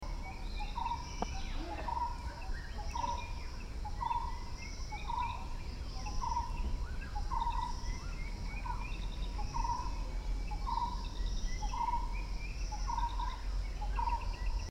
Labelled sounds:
Brown-headed Barbet (Psilopogon zeylanicus)
- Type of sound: call
- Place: Ella, Badulla, Uva Province, Sri Lanka
- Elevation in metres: 900
- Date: 2018-03-28 10:00
- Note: can anyone recognise this call? Thank you